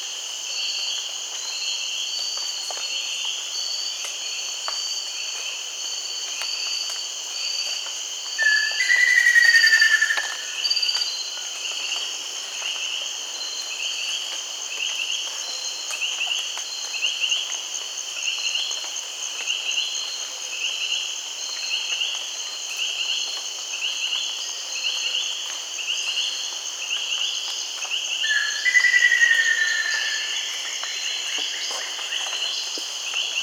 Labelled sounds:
Black-faced Antthrush (Formicarius analis)
- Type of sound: song